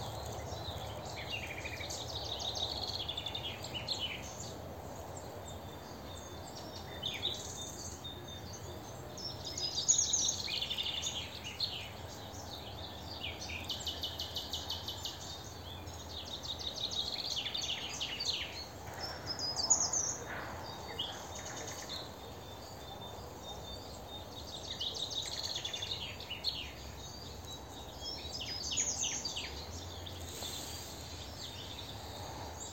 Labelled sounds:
Short-toed Treecreeper (Certhia brachydactyla)
- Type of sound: song